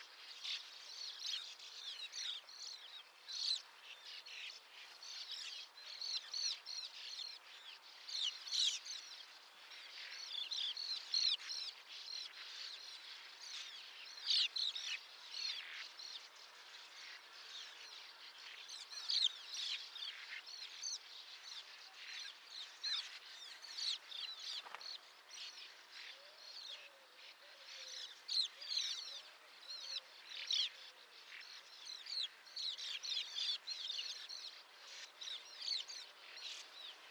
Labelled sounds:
Sand Martin (Riparia riparia)